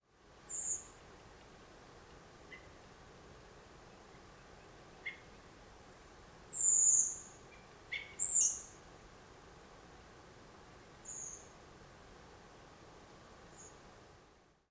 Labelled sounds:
Redwing (Turdus iliacus)
- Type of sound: flight call
- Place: Överrödå, Umeå, Västerbottens län, Sweden
- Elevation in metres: 280
- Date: 2020-10-17 10:00